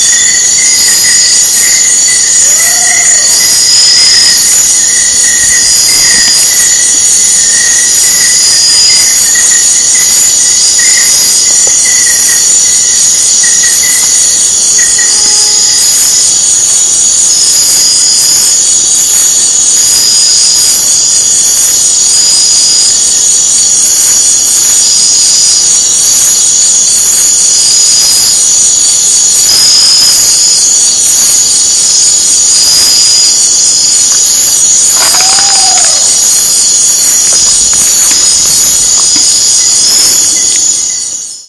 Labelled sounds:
Tawny-browed Owl (Pulsatrix koeniswaldiana)
- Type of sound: song